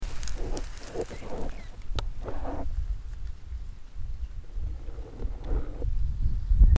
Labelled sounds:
Dot-winged Crake (Laterallus spiloptera)
- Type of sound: call
- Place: Río Luján 2 (Reserva Otamendi), Campana, Prov. Bs. As., Argentina
- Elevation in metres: 18
- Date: 2010-10-10 11:50
- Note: Site 2 bird one (99% becouse is a new call and I didin't see the bird calling)